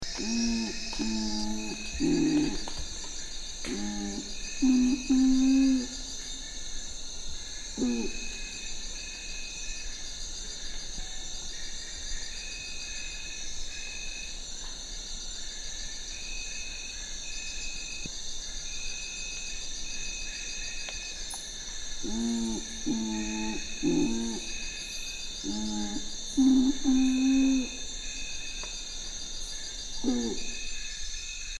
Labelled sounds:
Nocturnal Curassow (Nothocrax urumutum)
- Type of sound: song
- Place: Colniza, Mato Grosso, Brazil
- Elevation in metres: 130
- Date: 2017-07-15 01:00